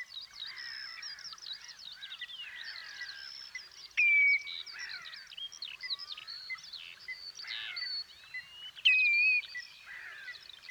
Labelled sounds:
Common Redshank (Tringa totanus)